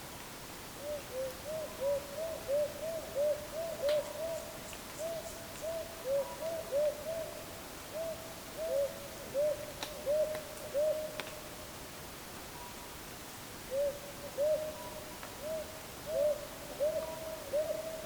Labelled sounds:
Northern Boobook (Ninox japonica)
- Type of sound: song